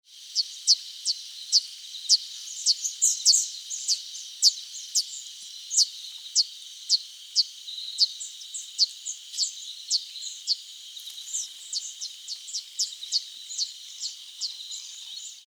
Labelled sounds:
Fan-tailed Widowbird (Euplectes axillaris)
- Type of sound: call
- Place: Kasanka National Park, Zambia
- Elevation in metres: 1200
- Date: 2020-03-05